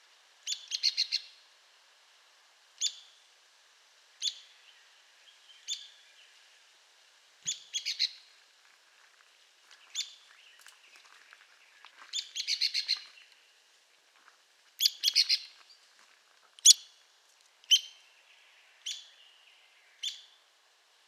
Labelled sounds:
Arizona Woodpecker (Leuconotopicus arizonae)